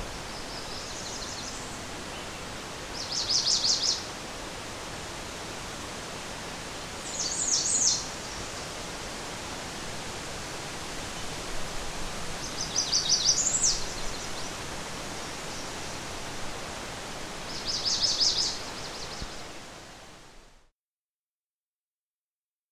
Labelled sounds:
American Redstart (Setophaga ruticilla)
- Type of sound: song